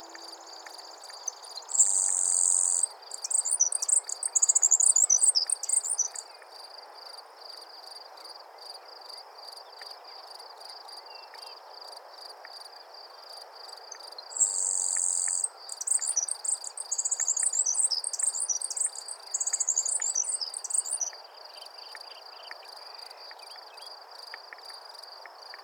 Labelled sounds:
Grasshopper Sparrow (Ammodramus savannarum)
- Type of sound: song
- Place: Crane Wildlife Management Area, Falmouth, Barnstable County, Massachusetts, United States
- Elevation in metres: 20
- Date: 2010-06-25